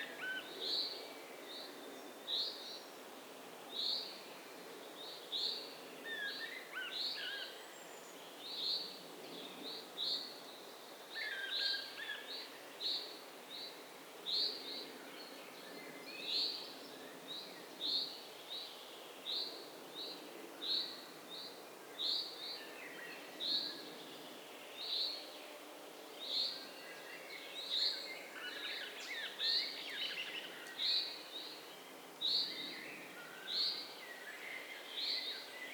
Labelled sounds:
Common Blackbird (Turdus merula)